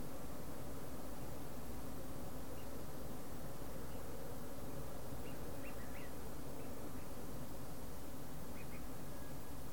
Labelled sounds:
Eurasian Wigeon (Mareca penelope)
- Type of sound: nocturnal flight call
- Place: Amersfoort, Graaf Janlaan, Utrecht, Netherlands
- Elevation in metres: 10
- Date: 2019-03-14 20:30